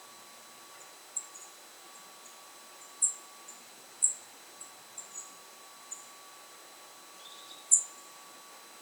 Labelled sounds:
Song Thrush (Turdus philomelos)
- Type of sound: call, flight call, nocturnal flight call
- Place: Hov, Uppsala, Uppsala län, Sweden
- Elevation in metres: 30
- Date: 2021-09-19 04:36